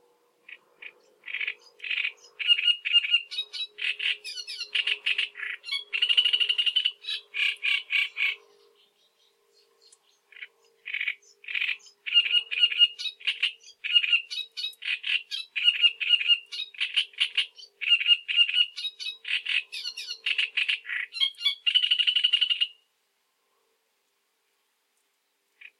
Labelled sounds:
Great Reed Warbler (Acrocephalus arundinaceus)
- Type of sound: song
- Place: Borgo, Haute-Corse, Corse, France
- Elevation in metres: 10
- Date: 2018-05-23 19:00